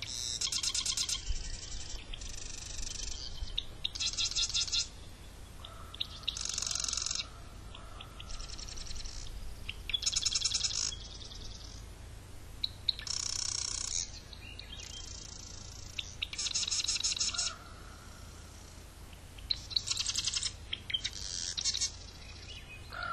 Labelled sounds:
Marsh Wren (Cistothorus palustris)
- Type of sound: song